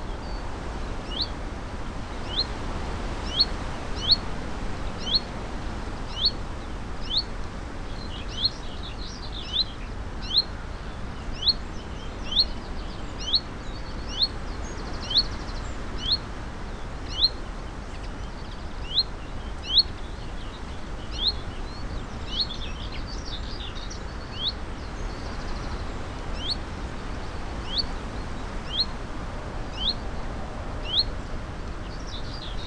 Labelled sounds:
Common Chiffchaff (Phylloscopus collybita)